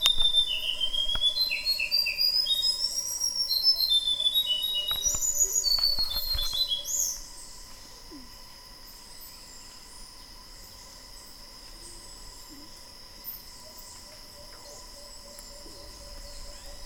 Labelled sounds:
White-browed Shortwing (Brachypteryx montana)
- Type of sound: song
- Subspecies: unknown
- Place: Lake Holon South Cotabato Mindanao, Philippines
- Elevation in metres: 1320
- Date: 2018-05-14 12:30